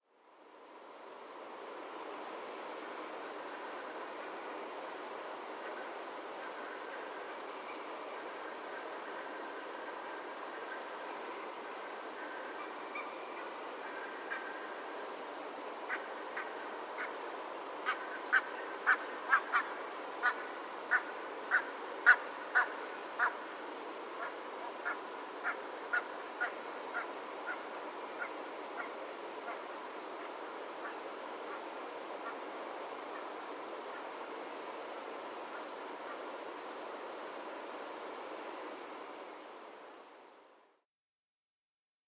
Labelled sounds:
Barnacle Goose (Branta leucopsis)
- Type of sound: flight call, nocturnal flight call
- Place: Stockholm, Stockholm Municipality, Stockholms län, Sweden
- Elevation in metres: 40
- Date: 2021-03-25 05:00